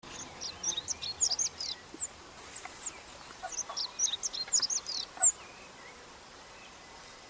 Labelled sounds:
Rock Bunting (Emberiza cia)
- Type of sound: song
- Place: Planalto da Mourela, Montalegre, Vila Real, Portugal
- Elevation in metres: 1300
- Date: 2019-06-16 15:38